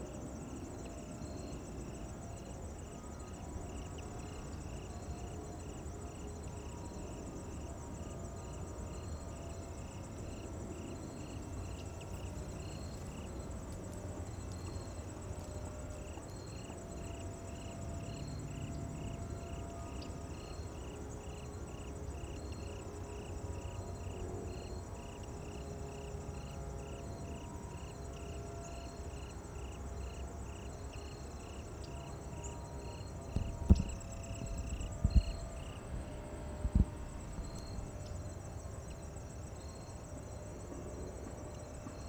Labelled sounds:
Myrtle Warbler (Setophaga coronata)
- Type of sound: flight call